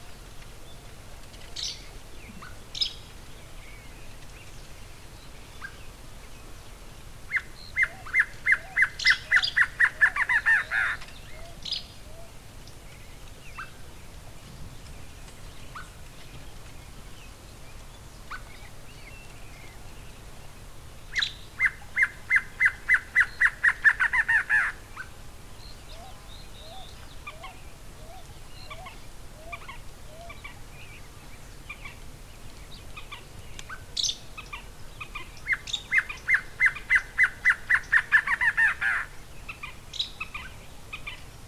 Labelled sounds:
Silvery-cheeked Antshrike (Sakesphorus cristatus)